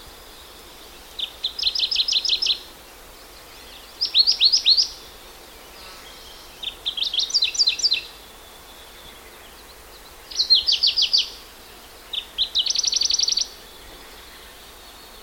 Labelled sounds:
Martens's Warbler (Phylloscopus omeiensis)
- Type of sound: song